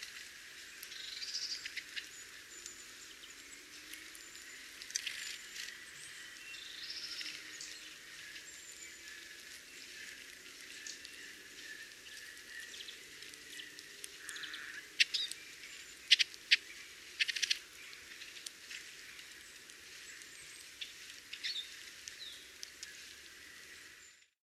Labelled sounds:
Eurasian Siskin (Spinus spinus)
- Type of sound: call